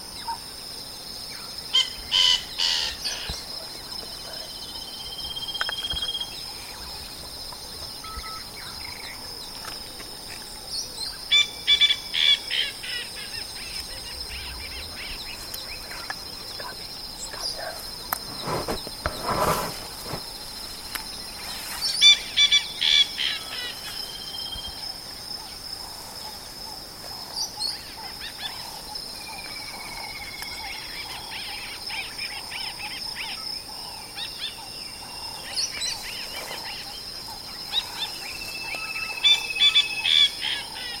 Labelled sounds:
Coqui Francolin (Campocolinus coqui)
- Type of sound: call
- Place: Lake Mburo National Park, Uganda
- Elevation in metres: 1300
- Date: 2013-02-15 17:00